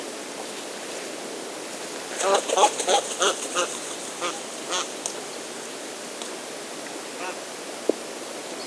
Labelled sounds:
American White Ibis (Eudocimus albus)
- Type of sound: alarm call, flight call
- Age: adult
- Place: Topolobampo, Ahome, Sinaloa, Mexico
- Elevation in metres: 40
- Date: 2020-06-30 08:30